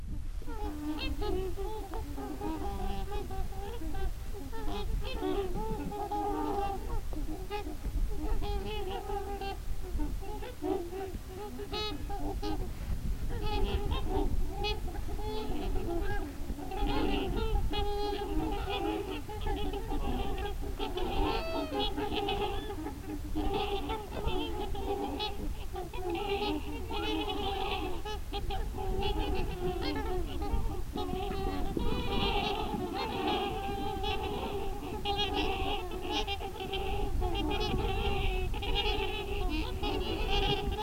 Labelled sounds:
Trumpeter Swan (Cygnus buccinator)
- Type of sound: call
- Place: Ghost Ridge Lake, Blackfeet Res, Glacier County, Montana, United States
- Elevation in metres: 1300
- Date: 2015-11-15 10:17